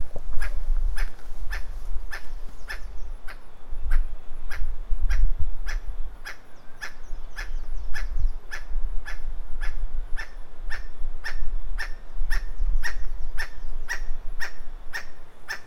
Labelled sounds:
White-throated Toucanet (Aulacorhynchus albivitta)
- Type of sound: song
- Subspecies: griseigularis
- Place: AICA La Patasola, Vereda Boquía, Salento, Quindio, Colombia
- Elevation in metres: 2300
- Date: 2012-07-22 07:30
- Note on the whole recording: Ref OHM100e. Response to playback. Rewritten to XC128588. One Singing along the edge forest. 20m to mic. Montane Forest